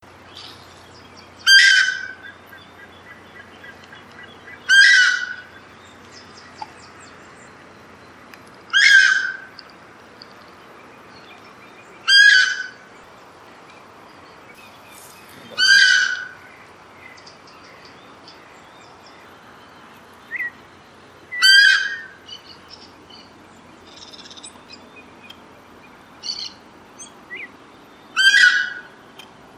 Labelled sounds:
Giant Wood Rail (Aramides ypecaha)
- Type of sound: alarm call
- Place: Setor Samambaia, mata seca, perto da UFG-Agronomia, Goiânia-Goiás, Brazil
- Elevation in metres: 750
- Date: 2021-08-21 7:12